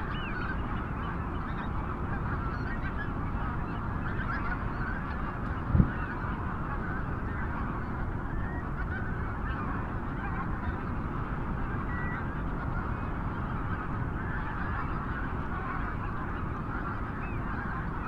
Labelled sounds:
Pink-footed Goose (Anser brachyrhynchus)